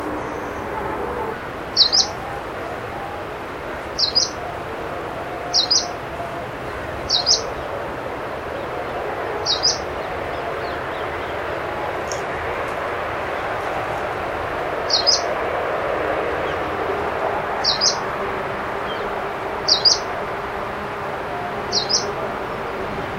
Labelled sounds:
Hume's Leaf Warbler (Phylloscopus humei)
- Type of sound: call
- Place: Harike, Punjab, India
- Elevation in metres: 200
- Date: 2016-01-10 07:00